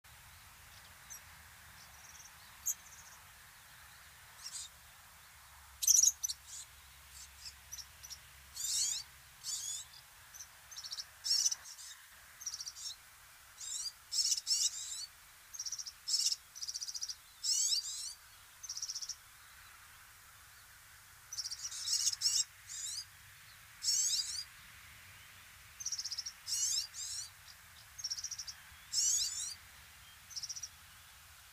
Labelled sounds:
European Serin (Serinus serinus)
- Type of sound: call
- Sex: female, male
- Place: bollullos par del condado, huelva, andalucía, Spain
- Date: 2016-06-25
- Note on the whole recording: Grabado en una zona de secano de viñas y olivos